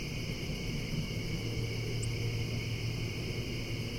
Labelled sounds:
Black-throated Blue Warbler (Setophaga caerulescens)
- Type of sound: nocturnal flight call
- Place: Cavan-Monaghan (near Millbrook), Peterborough County, Ontario, Canada
- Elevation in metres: 240
- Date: 2021-08-20 01:30
- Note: Millbrook Nocturnal Flight Call Station. Note typical BTBW 0.5 second gap between two NFCs